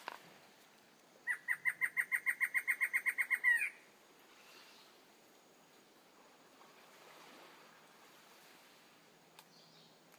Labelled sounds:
Black-hooded Antshrike (Thamnophilus bridgesi)
- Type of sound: song
- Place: San Lorenzo District, Chiriqui, Panama
- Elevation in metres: 30
- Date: 2014-06-30 07:00
- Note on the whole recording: Pair duetting in mangrove above waters edge